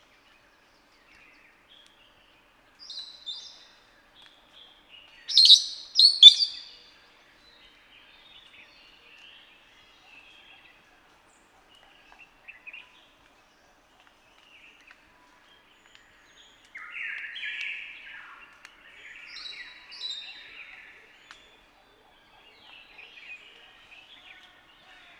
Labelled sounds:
Yellow-fronted Parrot (Poicephalus flavifrons)
- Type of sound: call